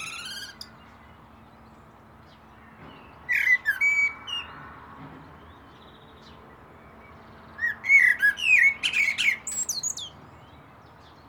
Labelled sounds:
Common Blackbird (Turdus merula)
- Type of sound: song